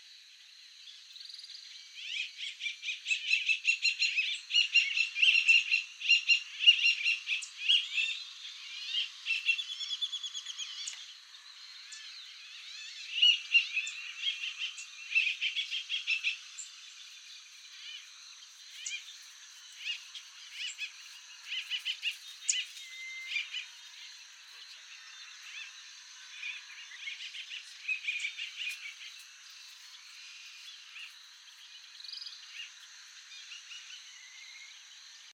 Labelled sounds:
Roadside Hawk (Rupornis magnirostris)
- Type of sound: call